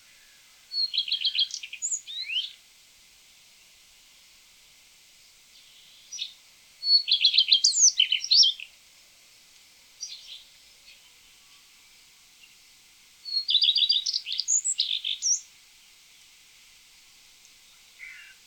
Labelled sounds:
Common Redstart (Phoenicurus phoenicurus)
- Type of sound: song